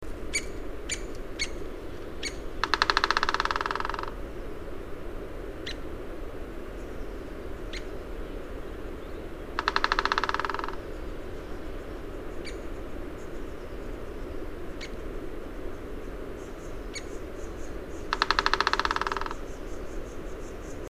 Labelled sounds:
White-backed Woodpecker (Dendrocopos leucotos)
- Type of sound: drum and call
- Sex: female
- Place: F64 - URDOS, France
- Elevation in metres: 1100
- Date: 2009-06-11 14:40
- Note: Edirol R09 - Parabole